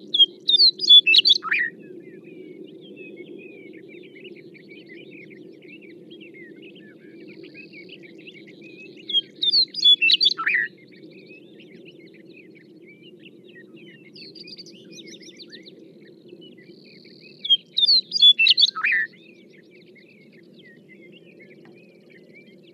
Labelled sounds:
Vesper Sparrow (Pooecetes gramineus)
- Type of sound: song